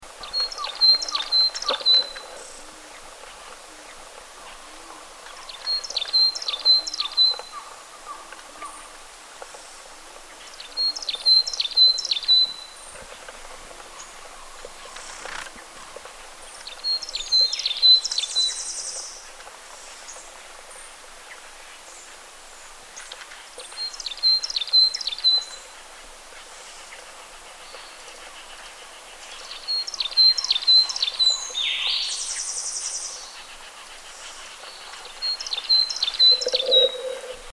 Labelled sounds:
Mexican Chickadee (Poecile sclateri)
- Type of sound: song
- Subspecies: rayi
- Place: Cerro San Felipe, Oaxaca, Mexico
- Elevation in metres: 2900
- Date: 2015-03-31 06:43